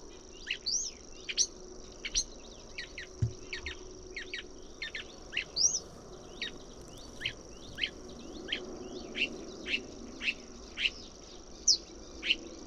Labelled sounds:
Marsh Warbler (Acrocephalus palustris)